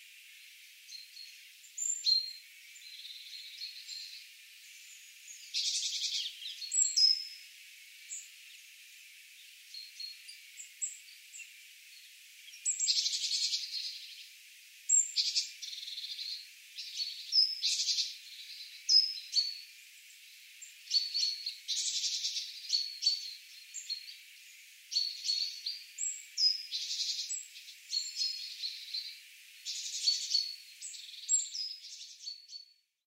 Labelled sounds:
Great Tit (Parus major)
- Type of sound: call